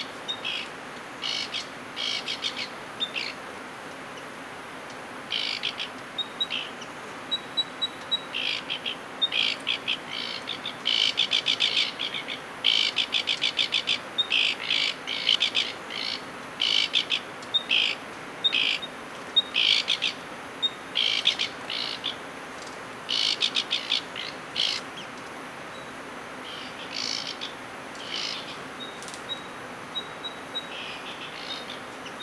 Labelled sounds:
Sharpe's Akalat (Sheppardia sharpei)
- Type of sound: alarm call